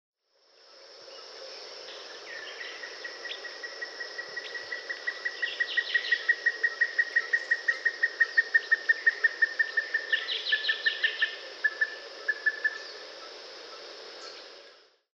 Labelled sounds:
Yellow-fronted Tinkerbird (Pogoniulus chrysoconus)